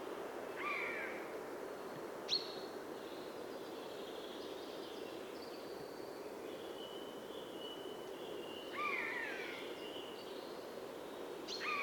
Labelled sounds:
Eurasian Jay (Garrulus glandarius)